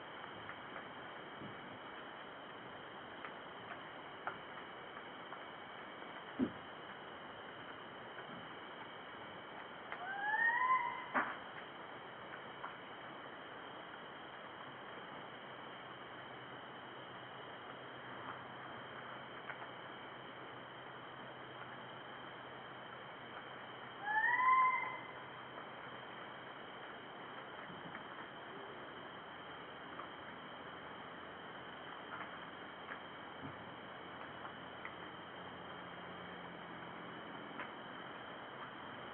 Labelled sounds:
Mottled Owl (Strix virgata)
- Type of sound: call